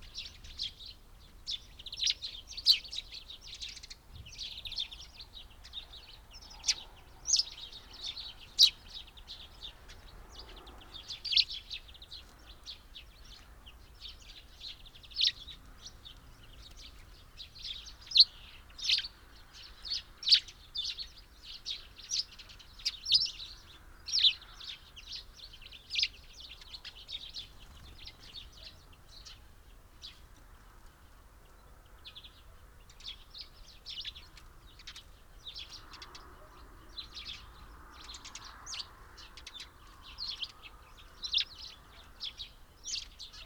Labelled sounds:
Eurasian Tree Sparrow (Passer montanus)
- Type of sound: call